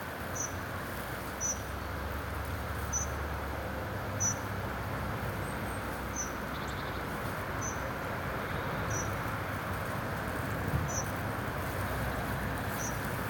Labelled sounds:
Dunnock (Prunella modularis)
- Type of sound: call, flight call
- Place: Szczucin, Małopolskie, Poland
- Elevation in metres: 170
- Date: 2022-02-12 13:16